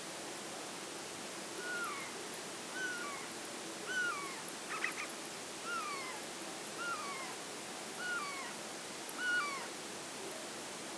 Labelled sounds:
Great Spotted Cuckoo (Clamator glandarius)
- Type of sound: nocturnal flight call
- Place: Tierra de Barros (near Hornachos), Badajoz, Extremadura, Spain
- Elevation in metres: 550
- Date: 2020-04-25 04:00